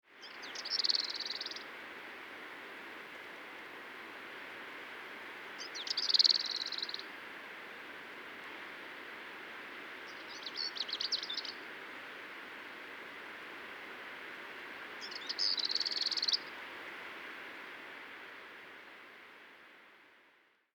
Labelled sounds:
Marmora's Warbler (Curruca sarda)
- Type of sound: song
- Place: Georges de la Restonica, Corsica, France
- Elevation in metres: 850
- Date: 2018-04-12 09:04